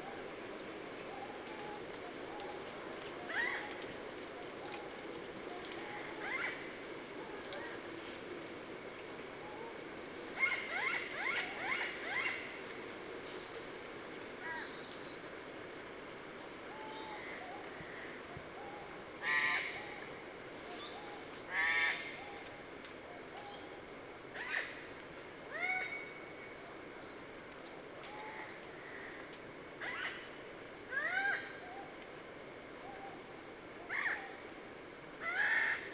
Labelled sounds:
Eclectus Parrot (Eclectus roratus)
- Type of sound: call